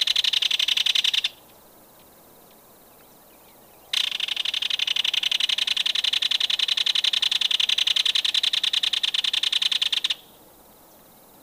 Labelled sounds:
Belted Kingfisher (Megaceryle alcyon)